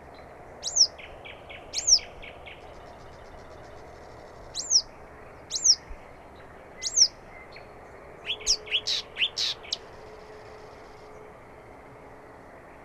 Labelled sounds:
Marsh Warbler (Acrocephalus palustris)
- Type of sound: song